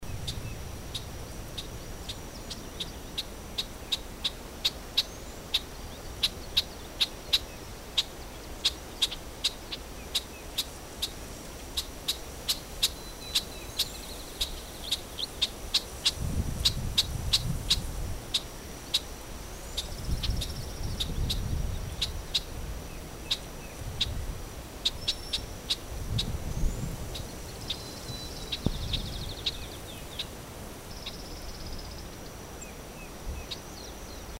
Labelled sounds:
Red-winged Blackbird (Agelaius phoeniceus)
- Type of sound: call
- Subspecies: phoeniceus
- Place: Blythe Ferry, Charleston Rd, Tennessee, United States
- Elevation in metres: 200
- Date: 2011-06-05
- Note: Aggressive call from male flying above me while I was recording Dickcissels in stunted pine at the edge of a field